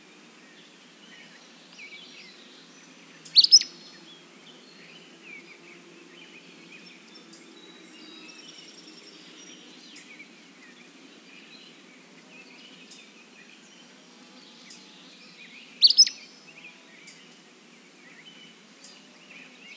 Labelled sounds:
Acadian Flycatcher (Empidonax virescens)
- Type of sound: song